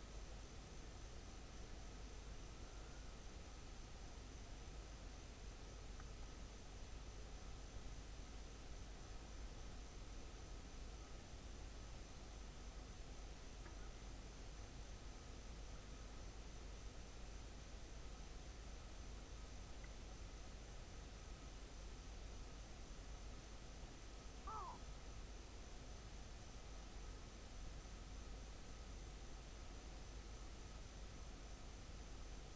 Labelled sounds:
Eurasian Bittern (Botaurus stellaris)
- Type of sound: nocturnal flight call